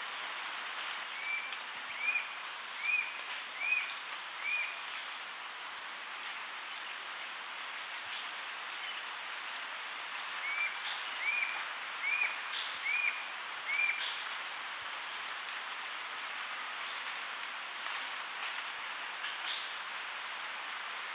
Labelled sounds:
Sclater's Antwren (Myrmotherula sclateri)
- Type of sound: song